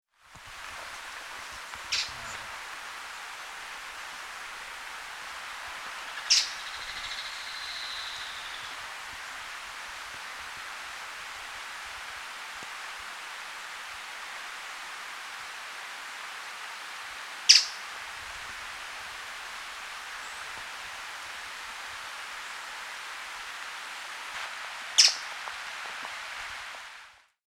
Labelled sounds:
Flammulated Treehunter (Thripadectes flammulatus)
- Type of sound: call
- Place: Road from Urrao to Carmen del Atrato, Antioquia, Colombia
- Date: 2011-02-08 10:00